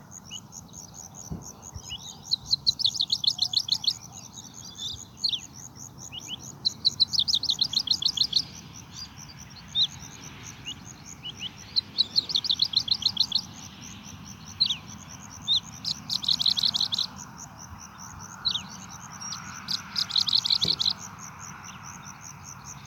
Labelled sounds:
Horsfield's Bush Lark (Mirafra javanica)
- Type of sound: song